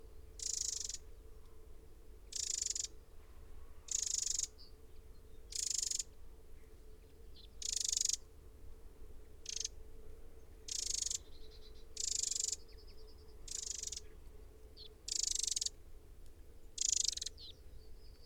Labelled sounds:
Eurasian Wren (Troglodytes troglodytes)
- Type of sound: call
- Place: Ryedale District (near West Lutton), North Yorkshire, England, United Kingdom
- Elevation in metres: 100
- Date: 2016-08-01 06:24
- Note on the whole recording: Wren call ... not filtered ... parabolic